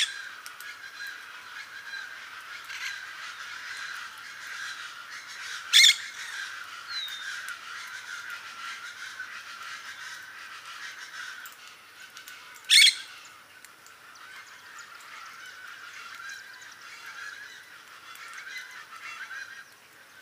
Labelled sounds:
Green Parakeet (Psittacara holochlorus)